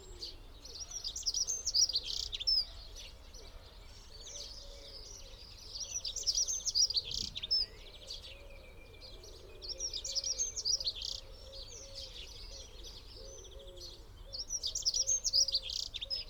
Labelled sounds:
Dunnock (Prunella modularis)
- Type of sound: song